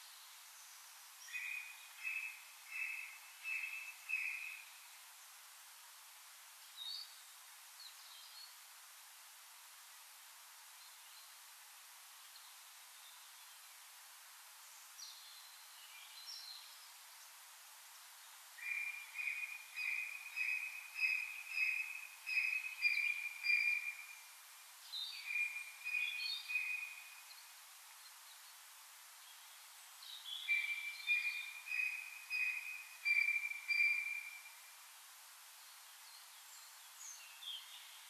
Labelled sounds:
Lesser Spotted Eagle (Clanga pomarina)
- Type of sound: call